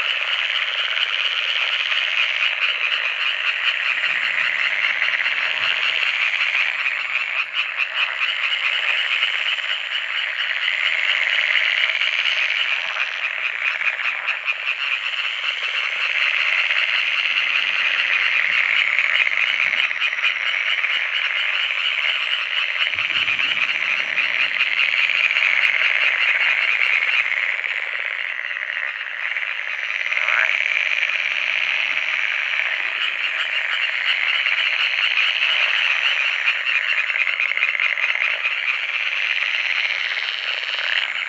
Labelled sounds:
Pool Frog (Pelophylax lessonae)
- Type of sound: advertisement call